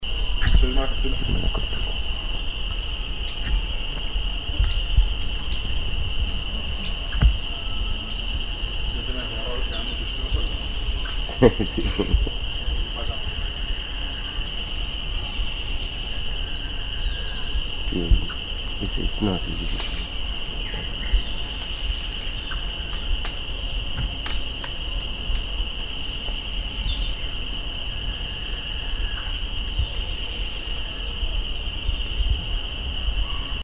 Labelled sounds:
Grey-headed Tanager (Eucometis penicillata)
- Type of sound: call
- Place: Humedal Conejera, Colombia
- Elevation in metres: 2100
- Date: 2007-04-05 08:14